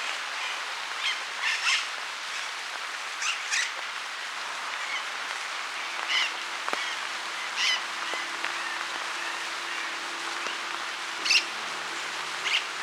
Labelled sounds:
Austral Parakeet (Enicognathus ferrugineus)